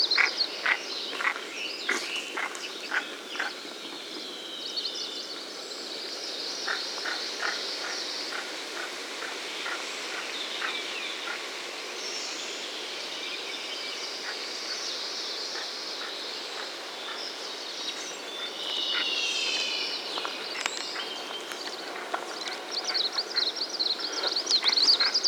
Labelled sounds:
Common Merganser (Mergus merganser)
- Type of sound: flight call
- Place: Road to Teplie Ozera, Irkutsk Oblast, Russian Federation
- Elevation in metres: 480
- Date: 2019-06-21 05:00